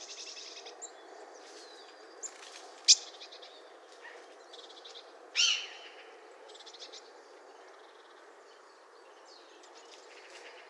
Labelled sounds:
Eurasian Blue Tit (Cyanistes caeruleus)